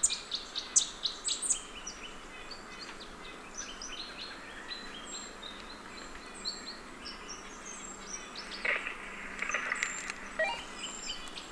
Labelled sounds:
Red Crossbill (Loxia curvirostra)